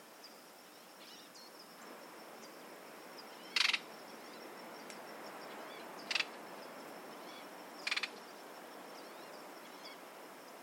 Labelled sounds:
Grey Thrasher (Toxostoma cinereum)
- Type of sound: call